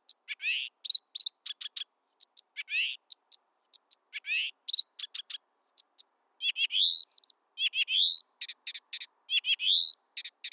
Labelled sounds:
Blyth's Reed Warbler (Acrocephalus dumetorum)
- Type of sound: song